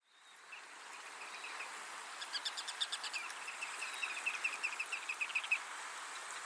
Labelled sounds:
Ruddy Turnstone (Arenaria interpres)
- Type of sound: interactive calling
- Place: Praia do Forte do Cão, Caminha, Viana do Castelo, Portugal
- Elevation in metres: 0
- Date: 2021-08-31 12:36